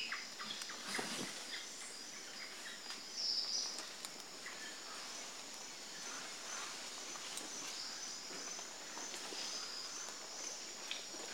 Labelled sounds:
Pale-faced Bare-eye (Phlegopsis borbae)
- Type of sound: song